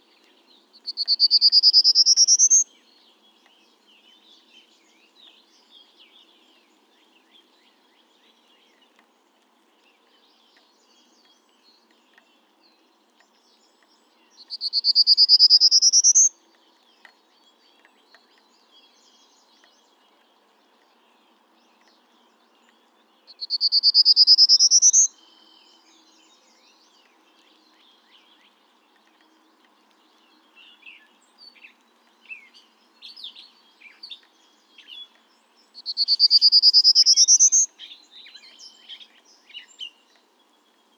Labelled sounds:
Prairie Warbler (Setophaga discolor)
- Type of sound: song